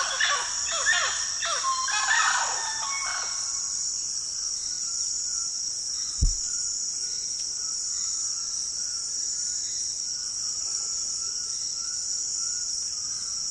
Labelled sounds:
Southern Mealy Amazon (Amazona farinosa)